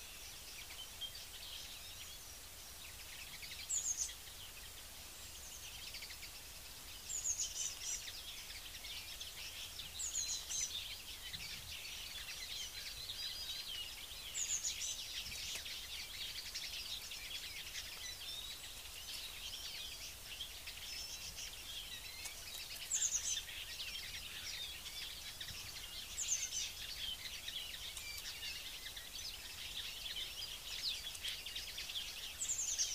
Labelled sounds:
Common Linnet (Linaria cannabina)